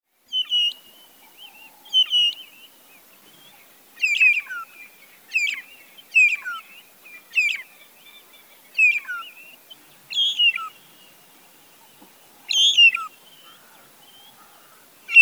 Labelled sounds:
Magpie Shrike (Urolestes melanoleucus)
- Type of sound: song
- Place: Vaalkop Dam, Bird Sanctuary section, North West, South Africa
- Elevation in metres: 1000
- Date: 2015-12-26 06:00